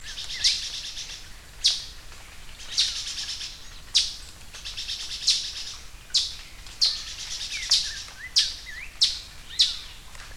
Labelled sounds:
Ruby-crowned Tanager (Tachyphonus coronatus)